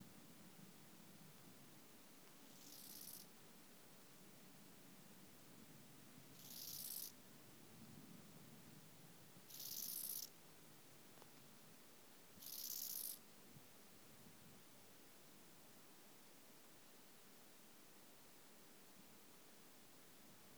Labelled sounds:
Eisentraut's Bow-winged Grasshopper (Chorthippus eisentrauti)
- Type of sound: calling song
- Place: Tessin, Monte Generoso, Switzerland
- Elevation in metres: 1300
- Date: 1990-09-08